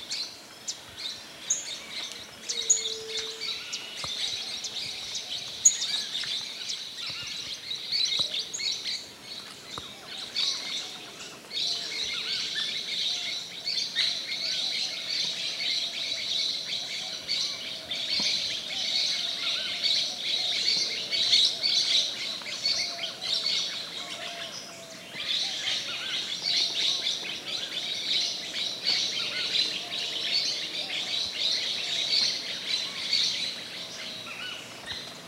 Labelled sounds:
Mexican Parrotlet (Forpus cyanopygius)
- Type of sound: call